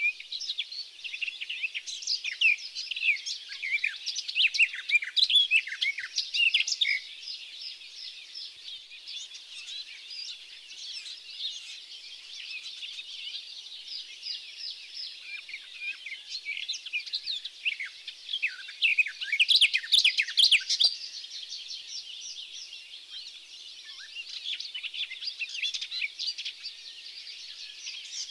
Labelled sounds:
Garden Warbler (Sylvia borin)
- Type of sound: song